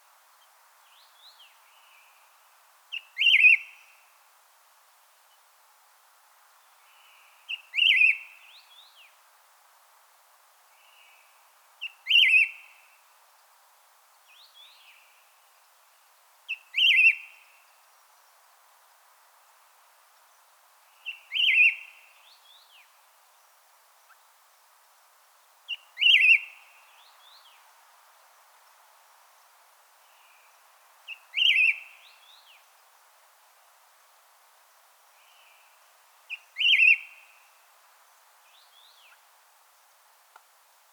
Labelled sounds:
White-whiskered Laughingthrush (Trochalopteron morrisonianum)
- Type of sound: song